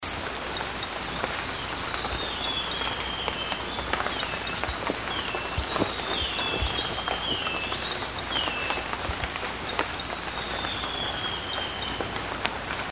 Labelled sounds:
Black-capped Becard (Pachyramphus marginatus)
- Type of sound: dawn song
- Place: Sacha Lodge, Sucumbios, Ecuador
- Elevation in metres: 250
- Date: 2010-01-18 06:25
- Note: Natural dawn song from unseen bird in canopy of transitional forest. Originally identified as Zimmerius gracilipes, I have reidentified the voice as this species thanks to input from Niels Krabbe, Joe Tobias, and Bret Whitney